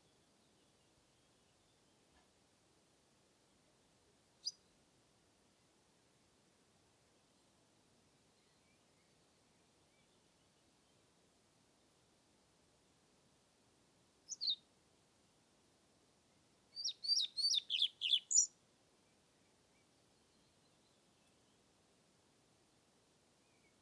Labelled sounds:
European Pied Flycatcher (Ficedula hypoleuca)
- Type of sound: song